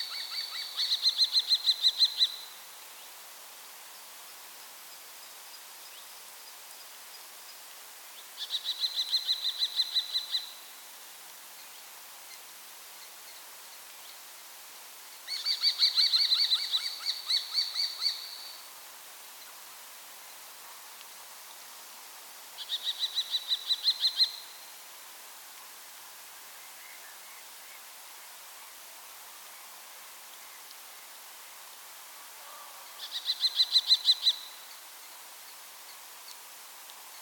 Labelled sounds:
Common Kestrel (Falco tinnunculus)
- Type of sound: call